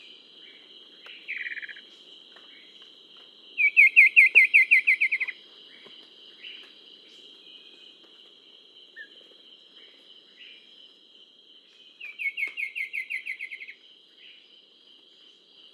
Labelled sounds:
Bicolored Antvireo (Dysithamnus occidentalis)
- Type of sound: song
- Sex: male
- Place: PNN Tatamá - Cerro Montezuma, Colombia
- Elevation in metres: 1700
- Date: 2017-01-16 07:00